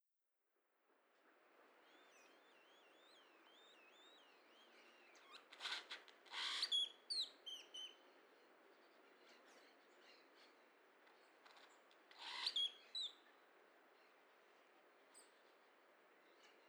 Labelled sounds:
Great-tailed Grackle (Quiscalus mexicanus)
- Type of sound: song
- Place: Santa Ana, Provincia de San José (United World College Costa Rica), Costa Rica
- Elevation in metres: 900
- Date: 2016-10-10 14:00
- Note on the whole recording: Adult male calling from the top of a Cojoba tree, at the beginning of a light rain storm. Clip was edited for quality using Audacity 2.1.2. (High-pass @ 350kHz, Norm. to -24dB, Noise Reduction) Longer, unedited .wav file available upon request (approx. 10min)